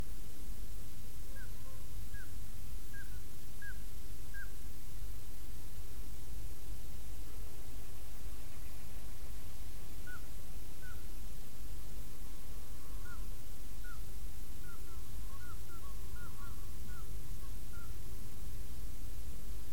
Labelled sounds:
Common Scoter (Melanitta nigra)
- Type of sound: flight call, nocturnal flight call
- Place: Great Britain (near Hunmanby), North Yorkshire, England, United Kingdom
- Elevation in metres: 60
- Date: 2022-03-24 22:58